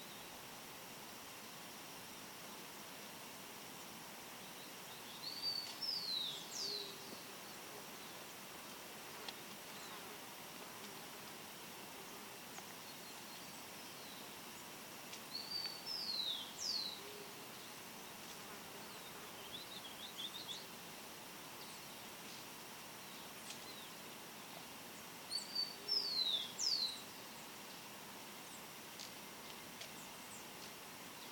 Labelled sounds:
Rufous-collared Sparrow (Zonotrichia capensis)
- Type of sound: song